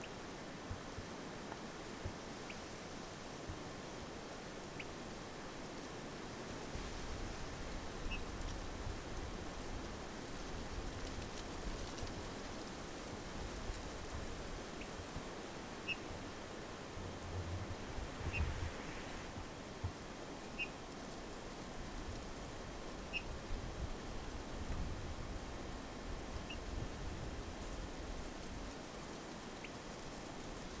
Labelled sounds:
Eurasian Bullfinch (Pyrrhula pyrrhula)
- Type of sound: call
- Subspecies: cineracea
- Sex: female
- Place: Muraviovka Park, Russian Federation
- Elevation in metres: 125
- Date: 2013-03-23 16:00